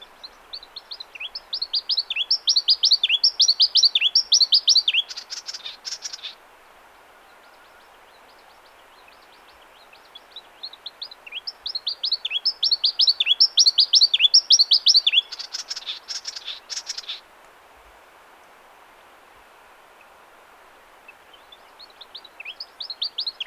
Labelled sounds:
Victorin's Warbler (Cryptillas victorini)
- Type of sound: song
- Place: Grootvadersbosch NR, South Africa
- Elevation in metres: 440
- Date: 2017-11-17 06:00